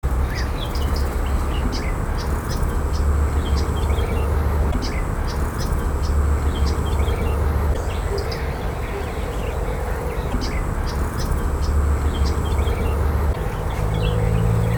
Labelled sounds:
Thick-billed Flowerpecker (Dicaeum agile)
- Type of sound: call
- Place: Bardez (near Calangute), North Goa, Goa, India
- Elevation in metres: 10
- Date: 2013-12-16 10:30